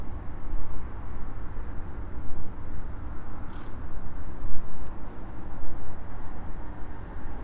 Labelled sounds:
Baillon's Crake (Zapornia pusilla)
- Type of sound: nocturnal flight call
- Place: Martinengo, Provincia di Bergamo, Lombardia, Italy
- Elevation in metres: 150
- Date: 2022-03-19 00:30